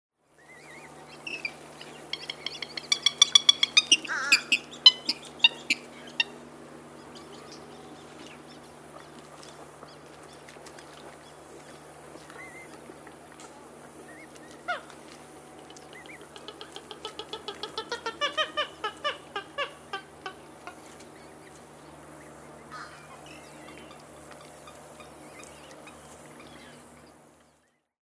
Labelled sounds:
Purple Gallinule (Porphyrio martinica)
- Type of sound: flight call
- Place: Green Cay Wetlands, Boynton Beach, Florida, United States
- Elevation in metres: 10
- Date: 2014-07-11 11:06
- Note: a couple of birds making short flights across marsh juvenile Purple Swamphen in background